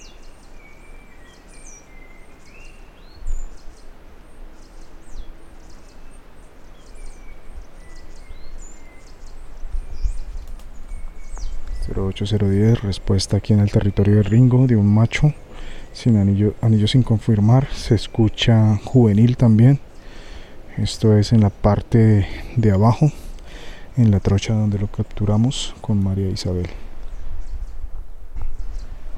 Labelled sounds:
Grey-browed Brushfinch (Arremon assimilis)
- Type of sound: song